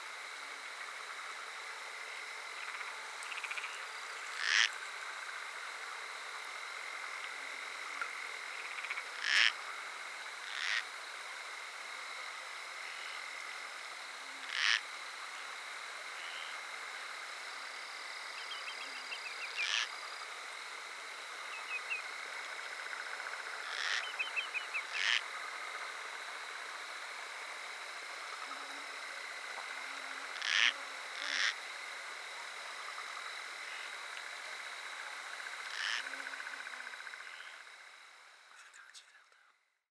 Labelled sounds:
Marsh Owl (Asio capensis)
- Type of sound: song